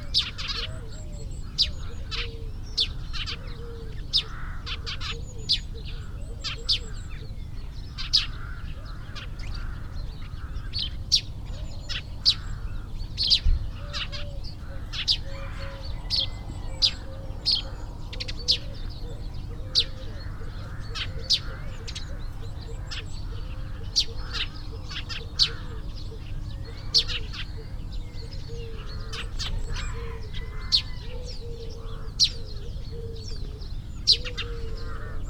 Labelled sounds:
Eurasian Tree Sparrow (Passer montanus)
- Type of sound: call